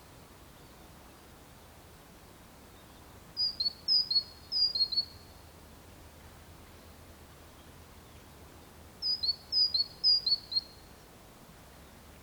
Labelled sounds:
Great Tit (Parus major)
- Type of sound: song